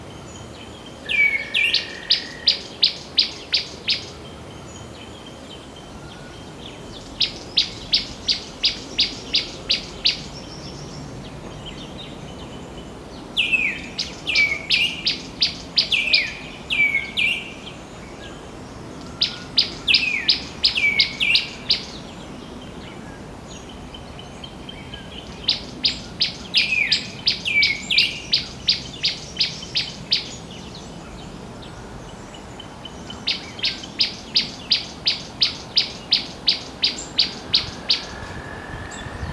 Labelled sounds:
Green-backed Camaroptera (Camaroptera brachyura)
- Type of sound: call
- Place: Port Elizabeth, Port Elizabeth, Eastern Cape, South Africa
- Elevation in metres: 140
- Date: 2015-11-03 08:30
- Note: Single bird calling loudly from thicket